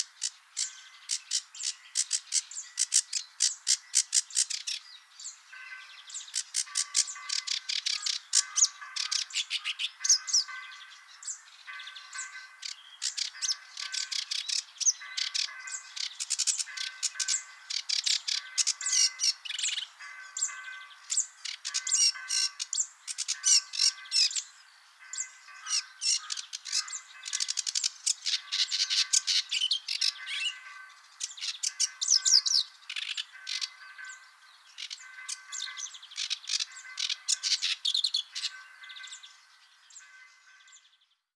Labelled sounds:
Sedge Warbler (Acrocephalus schoenobaenus)
- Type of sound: song